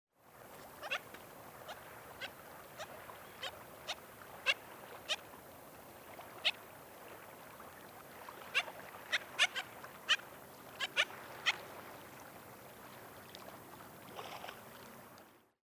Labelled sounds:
Black Skimmer (Rynchops niger)
- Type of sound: flight call
- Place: south Jekyll Island, Glynn County, Georgia, United States
- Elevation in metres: 0
- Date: 2015-07-05 07:07
- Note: three in flight along shore